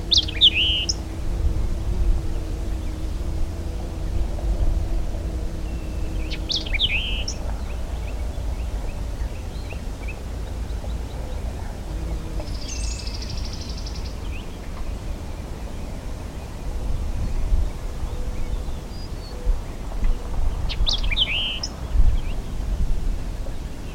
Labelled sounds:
White-eyed Vireo (Vireo griseus)
- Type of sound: song